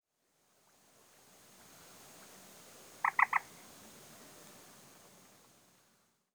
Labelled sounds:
Common Moorhen (Gallinula chloropus)
- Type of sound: flight call, nocturnal flight call
- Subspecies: chloropus
- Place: Jiuduansha Wetland National Nature Reserve, Shanghai, China
- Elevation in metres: 0
- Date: 2023-09-07 22:19